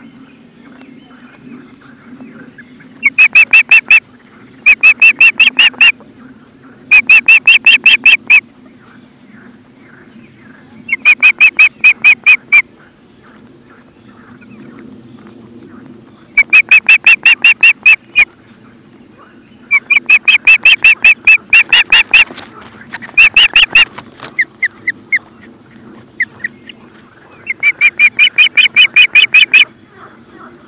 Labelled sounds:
Western Osprey (Pandion haliaetus)
- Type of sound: call